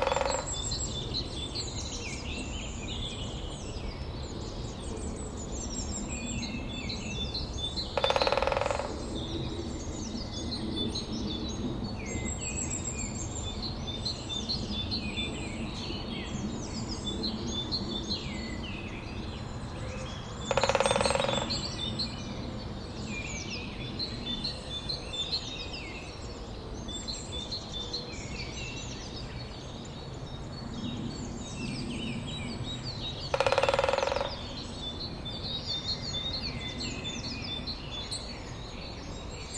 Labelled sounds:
Great Spotted Woodpecker (Dendrocopos major)
- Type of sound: drumming